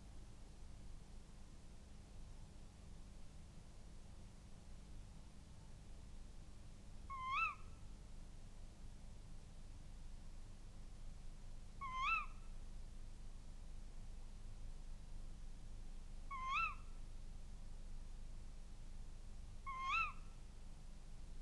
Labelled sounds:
Tawny Owl (Strix aluco)
- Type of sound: call